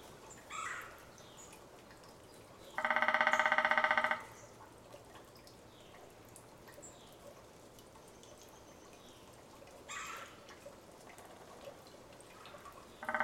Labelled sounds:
Red-bellied Woodpecker (Melanerpes carolinus)